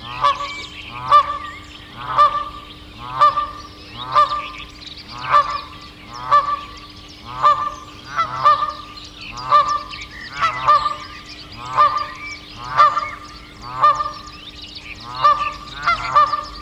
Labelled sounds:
Canada Goose (Branta canadensis)
- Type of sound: song